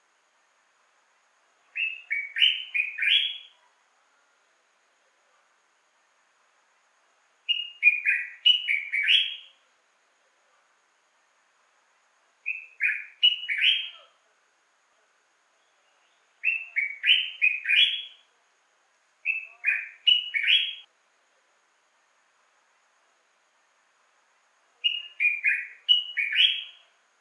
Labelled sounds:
Common Bulbul (Pycnonotus barbatus)
- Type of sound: song